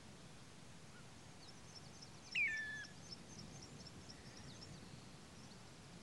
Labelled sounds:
Common Redshank (Tringa totanus)
- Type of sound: flight call
- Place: Ballyvoge, Cork, County Cork, Ireland
- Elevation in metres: 50
- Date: 2022-07-03 07:30